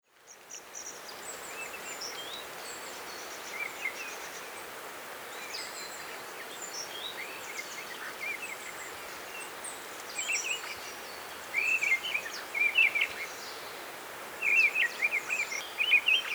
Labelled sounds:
Mistle Thrush (Turdus viscivorus)
- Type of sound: song
- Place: Naturpark Stromberg-Heuchelberg, Baden-Württemberg, Germany
- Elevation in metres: 300
- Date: 2015-02-14
- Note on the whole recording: Faint in the beginning, getting louder then. Perched on top of apple tree. Late morning